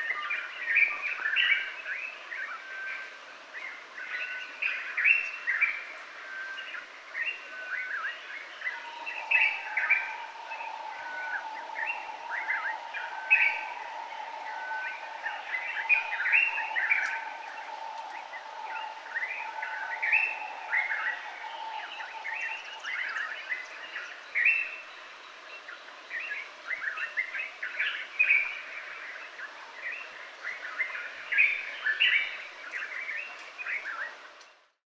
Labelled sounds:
Little Greenbul (Eurillas virens)
- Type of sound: song